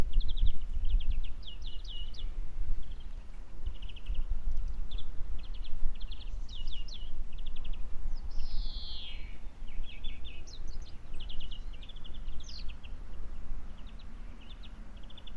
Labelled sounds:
European Greenfinch (Chloris chloris)
- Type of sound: call, song
- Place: Region Hannover (near Uetze), Niedersachsen, Germany
- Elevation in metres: 60
- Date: 2021-01-16 13:09